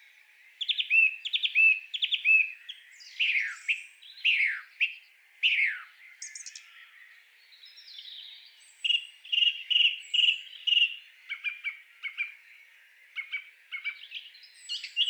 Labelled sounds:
Song Thrush (Turdus philomelos)
- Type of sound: song